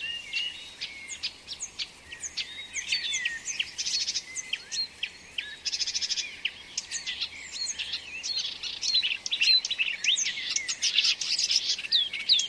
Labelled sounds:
Marsh Warbler (Acrocephalus palustris)